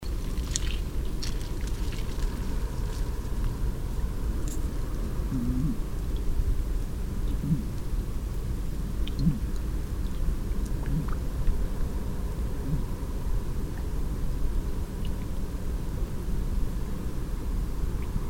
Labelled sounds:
Eurasian Bittern (Botaurus stellaris)
- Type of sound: call
- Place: Nadrybie Lake after landslides in the mine called Baltic, Poland
- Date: 2011-03-19 23:11
- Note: call on migration from ground -very difficult to hear - the voice recorded from a distance of about 5m - compared with the early steps can be heard in the slightly frozen reeds, so far I've heard it from a distance of not more than 100m territorialism function during feeding in the migration - I think so